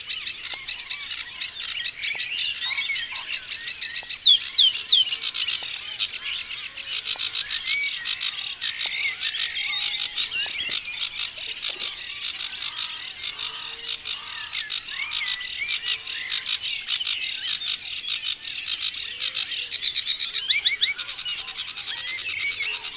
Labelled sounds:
Sedge Warbler (Acrocephalus schoenobaenus)